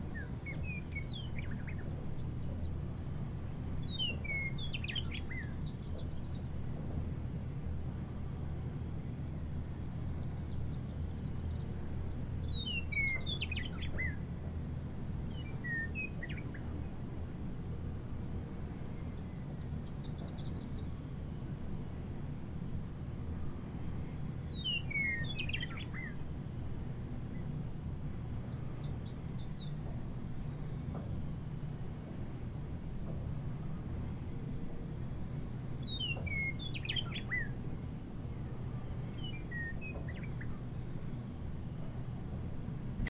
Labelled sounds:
Western Meadowlark (Sturnella neglecta)
- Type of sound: song